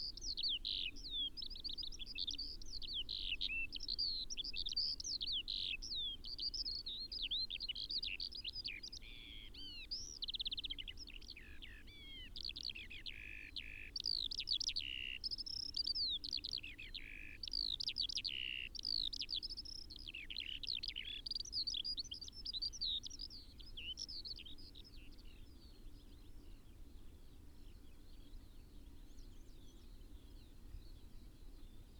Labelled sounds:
Eurasian Skylark (Alauda arvensis)
- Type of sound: song